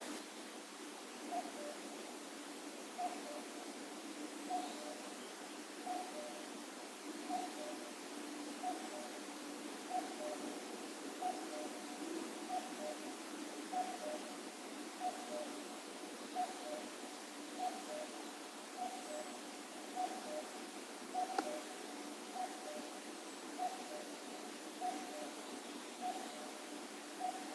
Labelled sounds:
Common Cuckoo (Cuculus canorus)
- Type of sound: song
- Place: Siebentischwald, Augsburg, Bavarian Swabia, Bavaria -weLAGERÄ-kl.tan, Germany
- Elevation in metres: 500
- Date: 2016-04-10 10:00